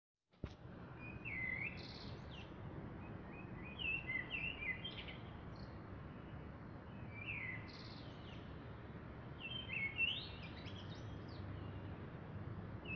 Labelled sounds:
Great Thrush (Turdus fuscater)
- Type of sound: alarm call, song
- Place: Puerta de Teja (near Bogotá), Bogotá, Colombia
- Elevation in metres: 2500
- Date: 2017-02-21 04:30